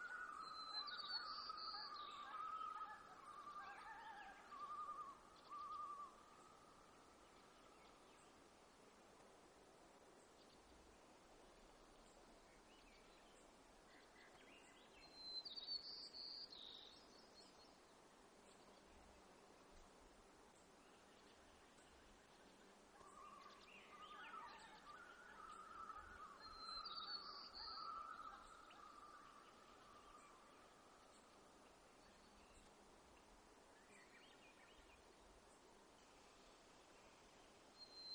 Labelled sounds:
Common Loon (Gavia immer)
- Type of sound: call